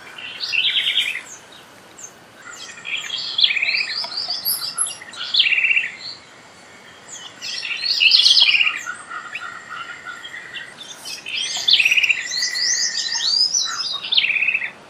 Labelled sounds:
House Wren (Troglodytes aedon)
- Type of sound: song
- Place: Maceió, Maceió, State of Alagoas, Brazil
- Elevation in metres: 60
- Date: 2022-01-08 5:46